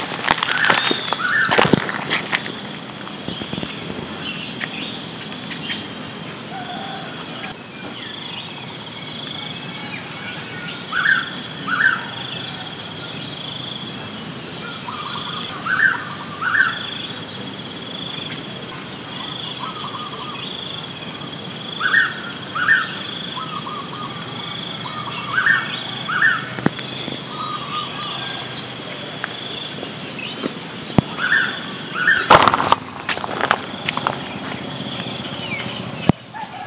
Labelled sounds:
Blue-winged Pitta (Pitta moluccensis)
- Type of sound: call
- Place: Khuang Pao, Chom Thong District, Chiang Mai, Thailand
- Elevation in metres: 320
- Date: 2014-07-19 07:00